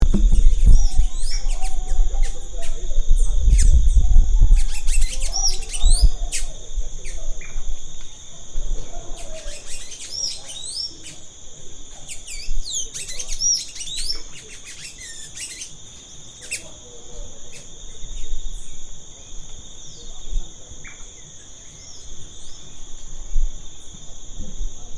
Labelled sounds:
Palm Tanager (Thraupis palmarum)
- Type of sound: song
- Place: Ebéjico, Antioquia, Colombia
- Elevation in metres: 1100
- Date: 2017-06-30 10:00
- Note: I saw several individuals foraging on the branches and leaves on a tree adyacent to the trail. Recording distance was 5 meters